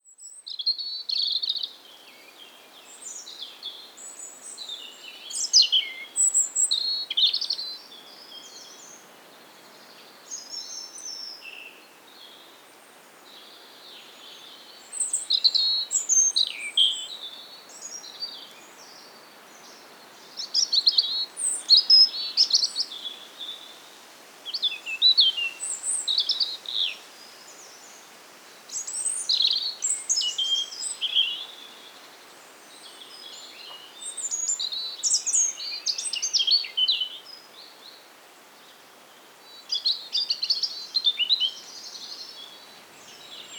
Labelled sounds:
European Robin (Erithacus rubecula)
- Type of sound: song
- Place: Sceautres, Ardèche, Auvergne-Rhône-Alpes, France
- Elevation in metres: 420
- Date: 2021-03-06 16:00